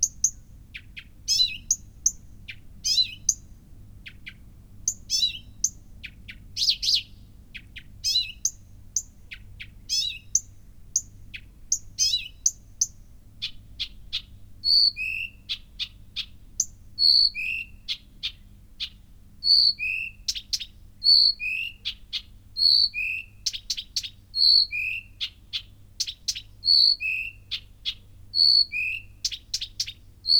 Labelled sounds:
Blyth's Reed Warbler (Acrocephalus dumetorum)